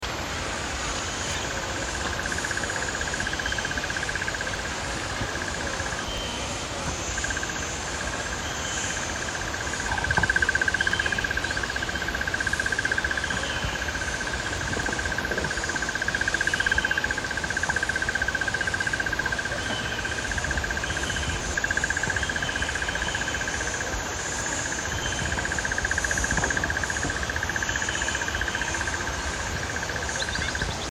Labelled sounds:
Crested Barbet (Trachyphonus vaillantii)
- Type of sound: call
- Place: Nyala Drive-Pafuri, Limpopo, South Africa
- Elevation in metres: 216
- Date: 2003-10-13
- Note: Score for sustained trill